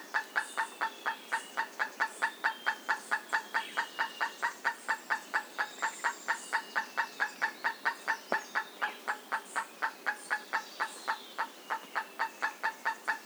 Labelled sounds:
Andean Guan (Penelope montagnii)
- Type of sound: call